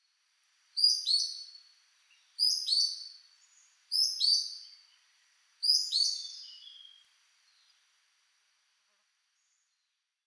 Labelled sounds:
Hodgson's Hawk-Cuckoo (Hierococcyx nisicolor)
- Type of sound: call
- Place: Nam Kat Yorla Pa (waterfall road), Oudomxay Province, Laos
- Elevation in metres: 800
- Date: 2020-06-16 06:30
- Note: In forest. Originally mystery recording, ID by Jelle Scharinga